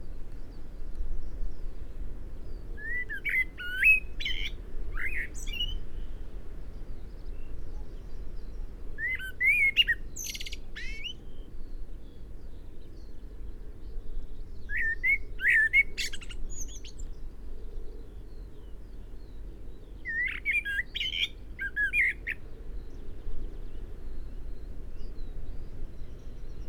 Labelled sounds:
Common Blackbird (Turdus merula)
- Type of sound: song
- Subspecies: merula
- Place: Ryedale District, (near Helperthorpe), North Yorkshire, England, United Kingdom
- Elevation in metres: 90
- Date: 2020-04-21 07:54